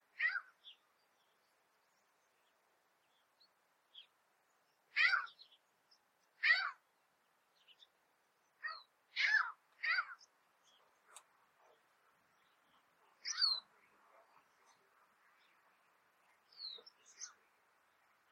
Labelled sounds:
Mediterranean Gull (Ichthyaetus melanocephalus)
- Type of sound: flight call
- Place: King's Lynn and West Norfolk District (near Hunstanton), Norfolk, England, United Kingdom
- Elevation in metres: 20
- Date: 2016-03-29 07:00
- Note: filtered slightly to remove background noise